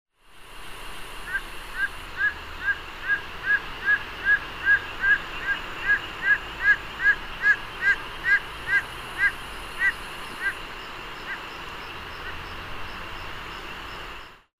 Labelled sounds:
Madagascar Owl (Asio madagascariensis)
- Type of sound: song
- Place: Ranomafana National Park, Fianarantsoa, Madagascar
- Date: 2012-10-21 19:00